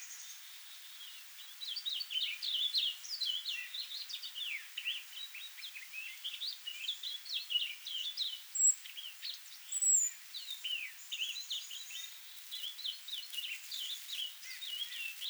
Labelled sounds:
Purple Finch (Haemorhous purpureus)